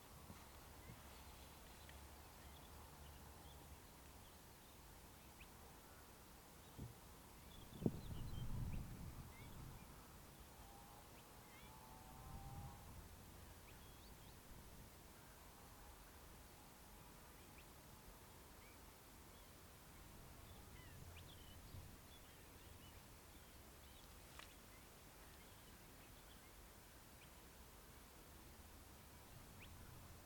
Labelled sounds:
Spotted Crake (Porzana porzana)
- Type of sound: song